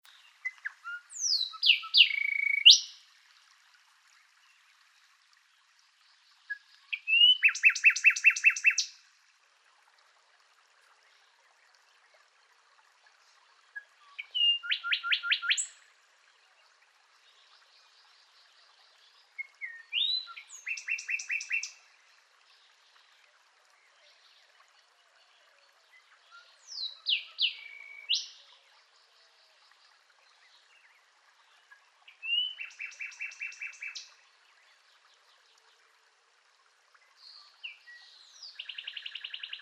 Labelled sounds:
Sinaloa Wren (Thryophilus sinaloa)
- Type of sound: song
- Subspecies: cinereus
- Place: Arroyo Uvalama, Álamos, Sonora, Mexico
- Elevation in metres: 400
- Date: 2018-07-19 05:59
- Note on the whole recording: interval shortened at 0:54 as I had to follow it; individual no 1 of two on this visit